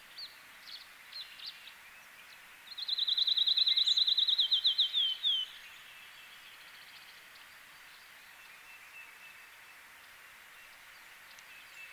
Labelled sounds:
Field Sparrow (Spizella pusilla)
- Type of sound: song